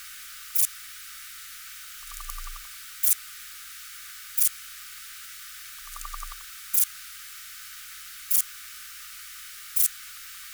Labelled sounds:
Maquis Bush-cricket (Rhacocleis silvestrii)
- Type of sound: calling song